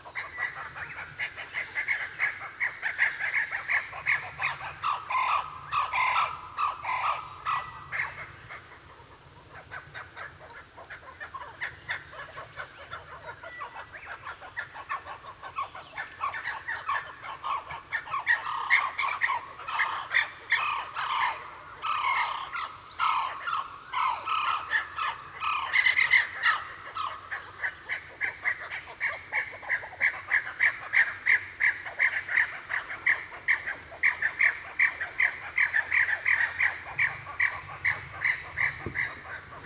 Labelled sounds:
Blue-winged Kookaburra (Dacelo leachii)
- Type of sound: song